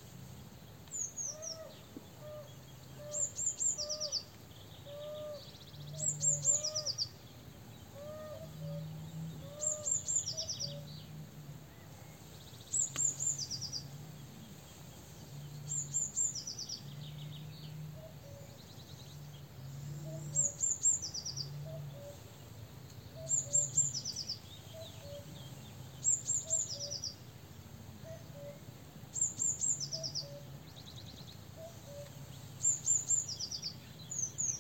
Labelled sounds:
Eurasian Blue Tit (Cyanistes caeruleus)
- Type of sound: song